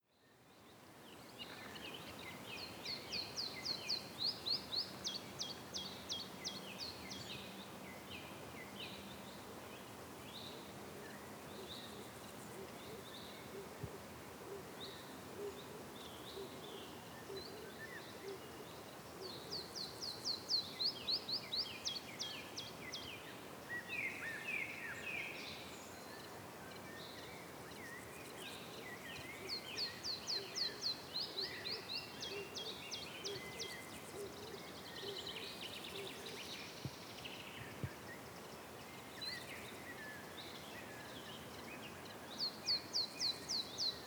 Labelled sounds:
Common Chiffchaff (Phylloscopus collybita)
- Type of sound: aberrant, song
- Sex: male
- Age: adult
- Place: Naturpark Stromberg-Heuchelberg, Baden-Württemberg, Germany
- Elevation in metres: 340
- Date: 2018-06-29 16:19
- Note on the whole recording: Seems to be a mix of song characteristics of Phylloscopus ibericus (downslurred / upslurred elements, and elements grouped in phases) and P. collybita ("chaff" calls, presong "tr" calls, elements uttered evenly without an accelerating part). Duration of song and highest frequency seems to be somewhat in between Common and Iberian. Edge of deciduous forest close to overgrown clearing. High-pass filter 75 Hz 48 dB, 400 Hz 6 dB. Cut 2 of 3. Aberrant songs in Naturpark Stromberg / Heuchelberg